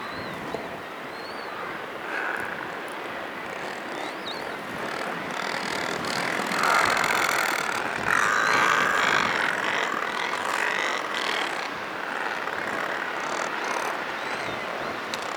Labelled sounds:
Razorbill (Alca torda)
- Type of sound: call, song
- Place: Westfjords Region, Iceland
- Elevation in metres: 140
- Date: 2018-07-19 22:00